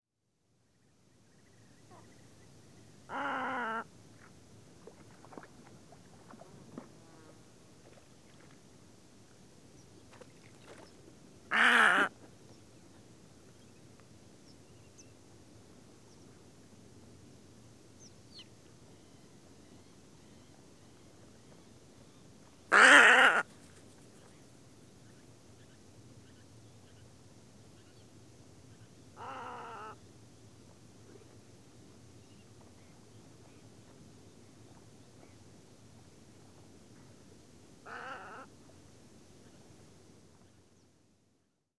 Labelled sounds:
Little Egret (Egretta garzetta)
- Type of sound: call, flight call
- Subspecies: garzetta
- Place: Jiuduansha Wetland National Nature Reserve, Shanghai, China
- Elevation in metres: 0
- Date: 2023-09-08 05:33